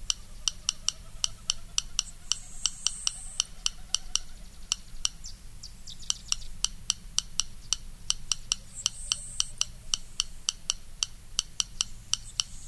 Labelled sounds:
Yellow Rail (Coturnicops noveboracensis)
- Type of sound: song